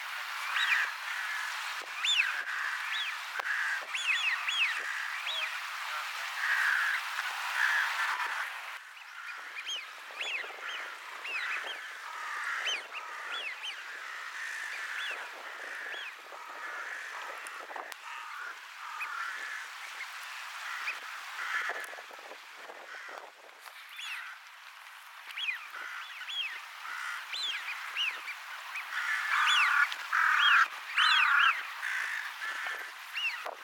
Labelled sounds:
Eurasian Wigeon (Mareca penelope)
- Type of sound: call
- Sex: female, male
- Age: adult
- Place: Izumi, Kagoshima, Japan
- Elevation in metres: 0
- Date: 2024-03-07 09:30
- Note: Calls from several dozen individuals feeding on ocean about 200 meters from shore. Recording made from small fishing boat about 12 meters distance from Wigeons